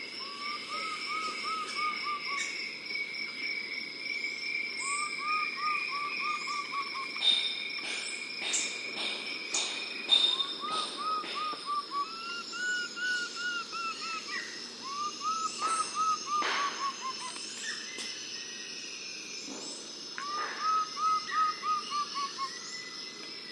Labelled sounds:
Plumbeous Antvireo (Dysithamnus plumbeus)
- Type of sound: song
- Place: RPPN Serra Bonita, Camacan, Bahia., Brazil
- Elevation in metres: 850
- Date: 2017-03-24 08:00